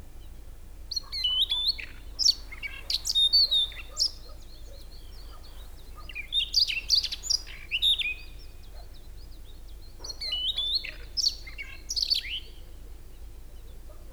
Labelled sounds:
Siberian Rubythroat (Calliope calliope)
- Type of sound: song